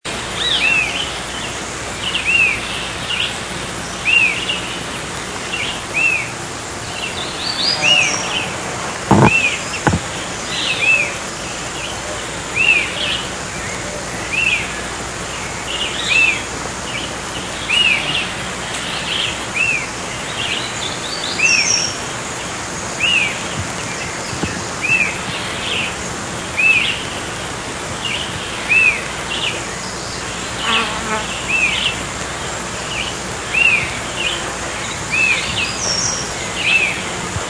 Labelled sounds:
Chilean Elaenia (Elaenia chilensis)
- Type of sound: call
- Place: Engenho Opinioso, Amaraji, Pernambuco, Brazil
- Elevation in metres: 510
- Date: 2004-04-16 09:00
- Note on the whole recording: Egde of forest